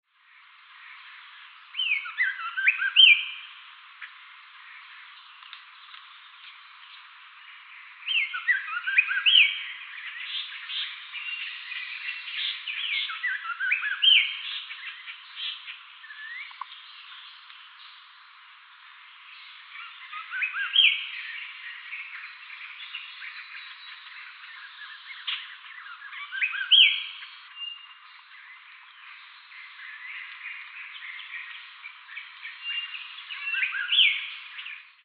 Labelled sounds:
African Hill Babbler (Sylvia abyssinica)
- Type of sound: song
- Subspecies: abyssinica
- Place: Katimok Forest, Tugen Hills, Kenya
- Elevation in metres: 2230
- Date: 2014-11-08 10:00